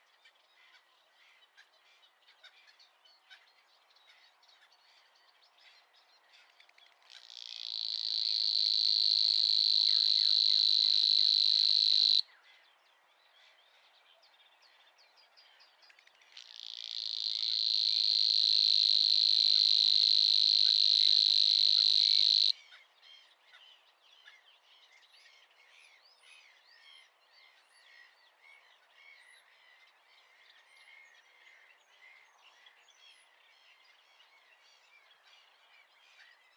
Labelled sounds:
Savi's Warbler (Locustella luscinioides)
- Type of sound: song